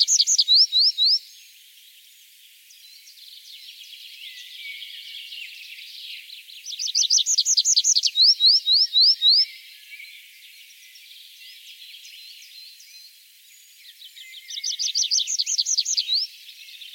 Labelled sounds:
Tree Pipit (Anthus trivialis)
- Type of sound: song